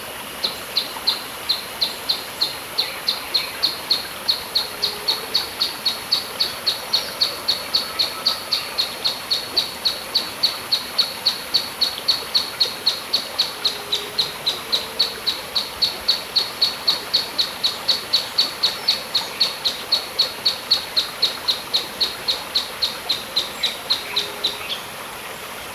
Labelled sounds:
Plain-winged Woodcreeper (Dendrocincla turdina)
- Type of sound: song
- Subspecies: turdina
- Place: Rio Bonito de Baixo - Nova Friburgo - RJ, Brazil
- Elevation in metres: 800
- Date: 2021-09-18 11:15